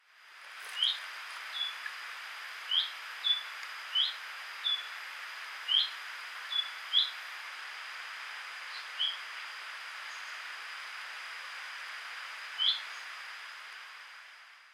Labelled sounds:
Blue-winged Leafbird (Chloropsis moluccensis)
- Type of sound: call
- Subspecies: kinneari
- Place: Tad Song Sou, Ban Lao, Khammouane, Laos
- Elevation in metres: 200
- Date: 2021-07-11 12:20
- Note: At least one male present, but this may be a begging call?